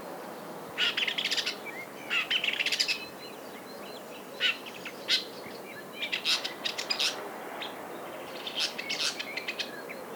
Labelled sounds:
Woodchat Shrike (Lanius senator)
- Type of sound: song
- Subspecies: badius
- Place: Son Real (Mallorca), Spain
- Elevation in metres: 10
- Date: 2018-04-06 09:30